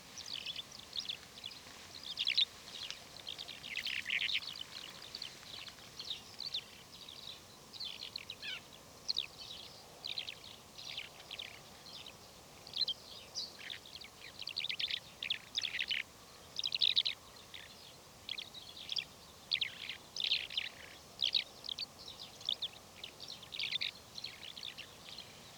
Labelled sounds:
Calandra Lark (Melanocorypha calandra)
- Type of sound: call, flight call
- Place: Mas Chauvet / ISTRES, France
- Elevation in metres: 30
- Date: 2021-11-21 10:00